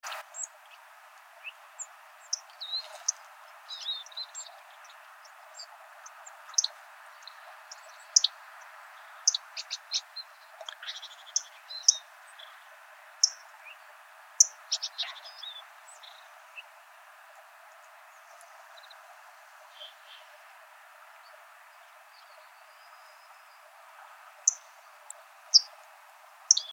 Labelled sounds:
Yellowhammer (Emberiza citrinella)
- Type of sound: call, flight call
- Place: East of AWO-Wohnheim, Haunstetten Ost - & here Augsburger Stadtwald, Germany
- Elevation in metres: 500
- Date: 2018-01-11 10:00